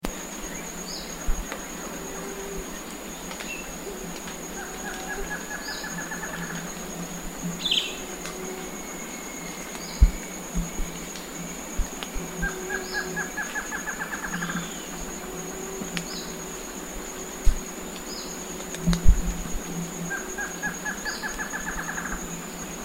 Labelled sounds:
Grey Elaenia (Myiopagis caniceps)
- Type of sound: call
- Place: Belmonte, Bahia, Brazil
- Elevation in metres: 100
- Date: 2011-10-26 08:00
- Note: FNJV 29759 - Casa da Floresta